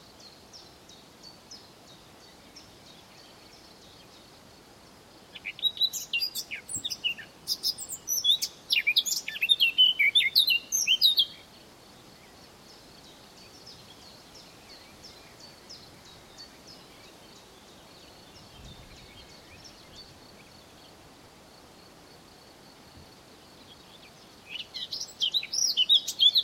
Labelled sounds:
Eurasian Blackcap (Sylvia atricapilla)
- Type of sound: song